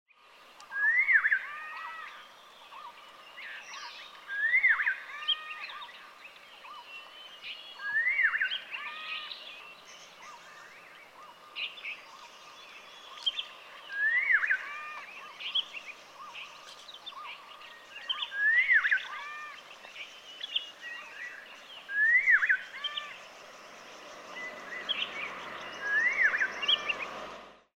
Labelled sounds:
Assam Laughingthrush (Trochalopteron chrysopterum)
- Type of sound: call, song
- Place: Shilong - Cherrapunjee rd, Meghalaya, India
- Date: 2018-03-28 09:00
- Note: Both song and responding call of another individual